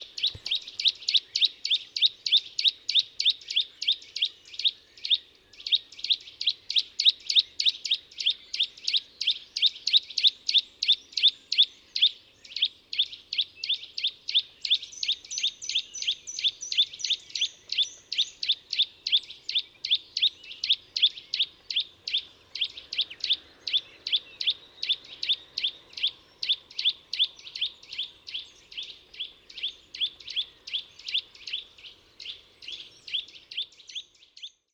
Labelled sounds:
Eurasian Nuthatch (Sitta europaea)
- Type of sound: call
- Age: adult
- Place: Tierras de Cantalejo y Santa María la Real de Nieva (near Bernardos), Segovia, Castile and León, Spain
- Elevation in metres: 800
- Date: 2024-01-27 17:30
- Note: Climbing and calling along the trunk of a poplar